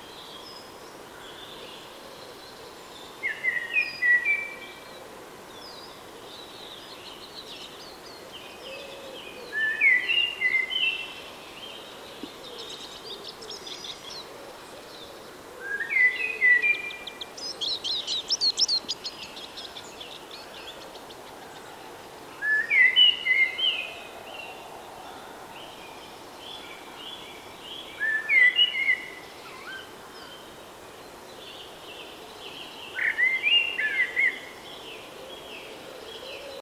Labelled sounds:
Common Blackbird (Turdus merula)
- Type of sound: song